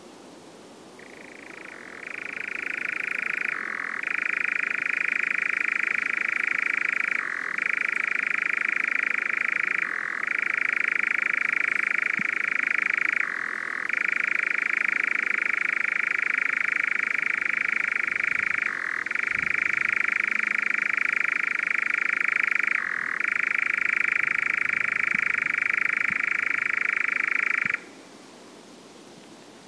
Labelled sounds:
European Nightjar (Caprimulgus europaeus)
- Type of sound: song
- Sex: male
- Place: Maashorst - 3 vennen, Netherlands
- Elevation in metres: 20
- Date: 2013-06-05 22:33